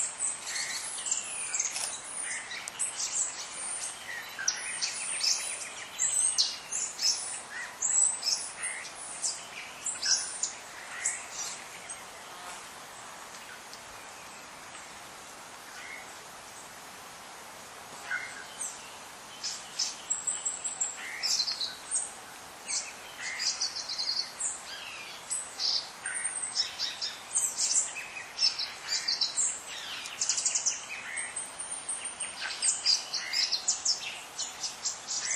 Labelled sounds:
Violaceous Euphonia (Euphonia violacea)
- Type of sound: song